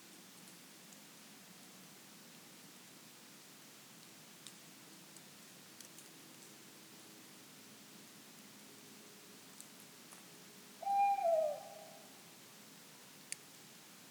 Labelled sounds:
Tawny Owl (Strix aluco)
- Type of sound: song